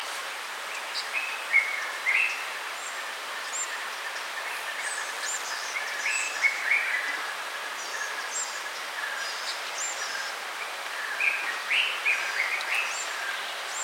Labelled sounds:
Dark-capped Bulbul (Pycnonotus tricolor)
- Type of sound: song
- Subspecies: layardi
- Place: Research Flats on campus, University of Dar es salaam, Tanzania
- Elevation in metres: 100
- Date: 2019-01-06 10:30